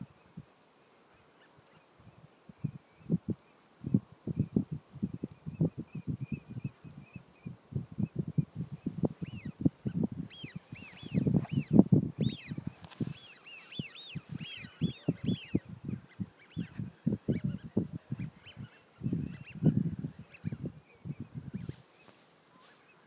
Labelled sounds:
Eurasian Wigeon (Mareca penelope)
- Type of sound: call